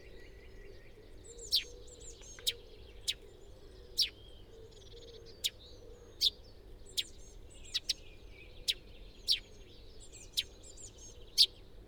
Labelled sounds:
Eurasian Tree Sparrow (Passer montanus)
- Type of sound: song